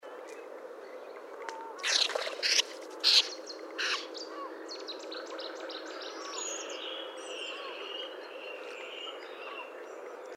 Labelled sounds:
Common Snipe (Gallinago gallinago)
- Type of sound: flight call
- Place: Estany d'Ivars-Vilasana, El Pla d'Urgell, Catalunya, Spain
- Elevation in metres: 240
- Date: 2019-02-23 09:00
- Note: A couple of birds, flight call when they were flushed